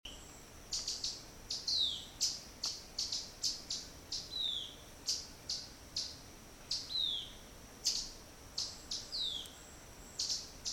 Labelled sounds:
Black-throated Antbird (Myrmophylax atrothorax)
- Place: PNN Chiribiquete, cunaré- Amú, Colombia
- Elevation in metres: 350
- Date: 2001-01-02